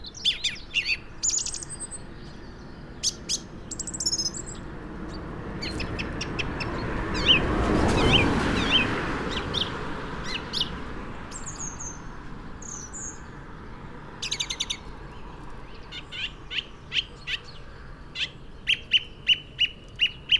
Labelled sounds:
Song Thrush (Turdus philomelos)
- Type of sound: song
- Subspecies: clarkei
- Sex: male
- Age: adult
- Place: Ryedale District (near Helperthorpe), North Yorkshire, England, United Kingdom
- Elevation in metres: 80
- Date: 2021-02-19 06:50